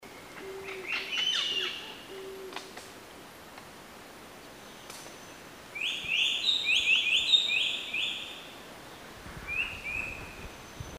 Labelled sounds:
Red-fan Parrot (Deroptyus accipitrinus)
- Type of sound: call, song
- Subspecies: accipitrinus
- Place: Almeirim/Pará, Brazil
- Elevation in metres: 80
- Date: 2009-10-29 08:00
- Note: Jari River